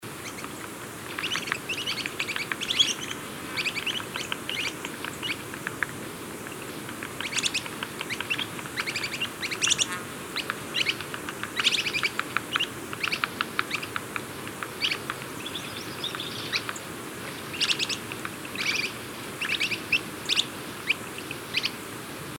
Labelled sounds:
Line-cheeked Spinetail (Cranioleuca antisiensis)
- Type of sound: call
- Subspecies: antisiensis
- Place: Loja: below Gueledel, Ecuador
- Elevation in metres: 1950
- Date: 1992-11-05 09:55